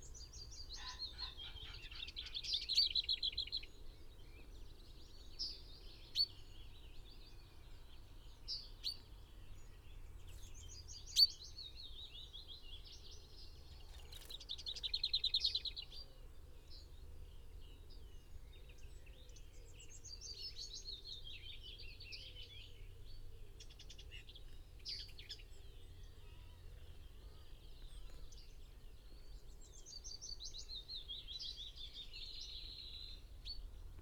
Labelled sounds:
Lesser Whitethroat (Curruca curruca)
- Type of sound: song